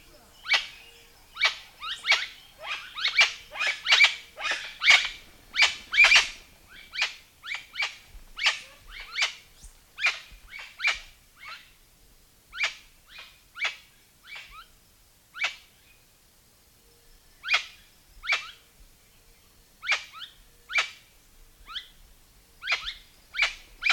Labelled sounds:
Colombian Chachalaca (Ortalis columbiana)
- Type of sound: call